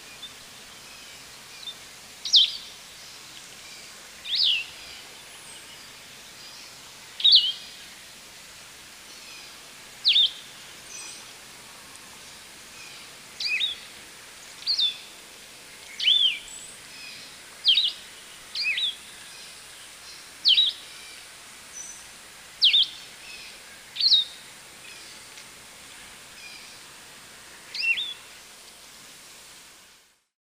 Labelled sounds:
Blue-headed Vireo (Vireo solitarius)
- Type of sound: song